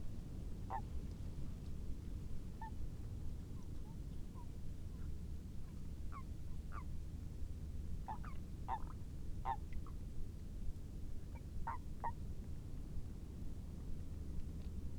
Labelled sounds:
Common Toad (Bufo bufo)
- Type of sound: advertisement call